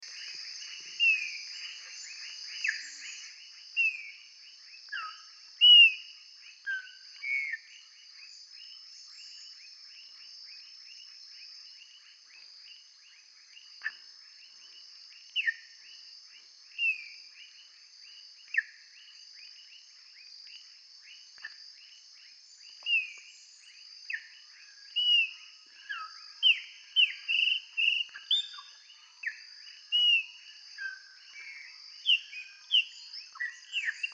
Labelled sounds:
Chopi Blackbird (Gnorimopsar chopi)
- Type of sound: call, dawn song
- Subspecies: megistus
- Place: Barba Azul Nature Reserve, Beni, Bolivia
- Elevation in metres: 150
- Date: 2021-11-15 04:55